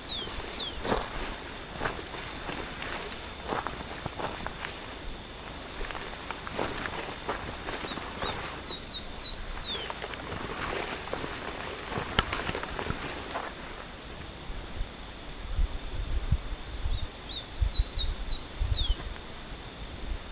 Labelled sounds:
Ruddy-breasted Seedeater (Sporophila minuta)
- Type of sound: song